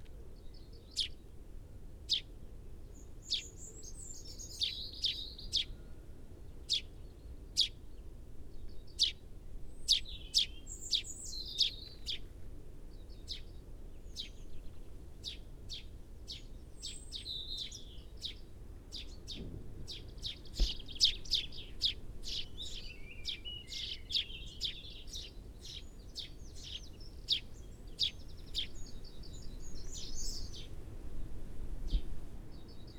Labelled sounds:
Eurasian Tree Sparrow (Passer montanus)
- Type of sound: call